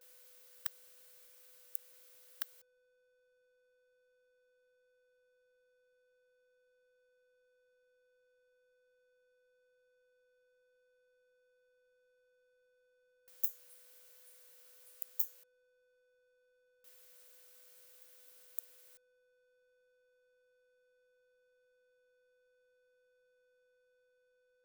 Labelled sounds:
Hooked Bright Bush-cricket (Poecilimon hamatus)
- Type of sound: calling song
- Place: Rhodos, Mt. Attaviros, near summit, 2007-06-04 loc4, Greece
- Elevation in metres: 820
- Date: 2007-06-05 23:43